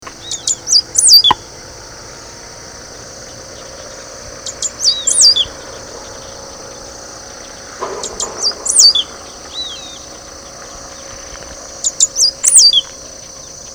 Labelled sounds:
Pampa Finch (Embernagra platensis)
- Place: Foz do Iguaçu, Foz do Iguaçu, Paraná, Brazil
- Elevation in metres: 200
- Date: 2021-06-03 17:19